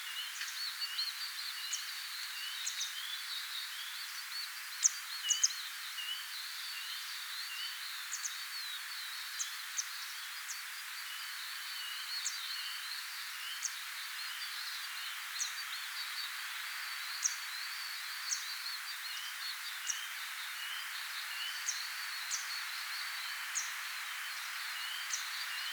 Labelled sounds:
White Wagtail (Motacilla alba)
- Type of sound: call
- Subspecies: baicalensis
- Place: Baikal Ringing Station, Tankhoy, Irkutsk, Russian Federation
- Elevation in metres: 440
- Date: 2018-05-25 04:43